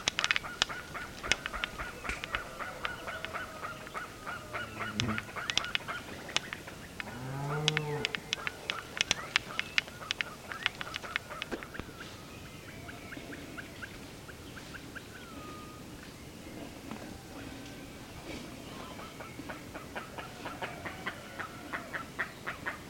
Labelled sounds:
Andean Guan (Penelope montagnii)
- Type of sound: call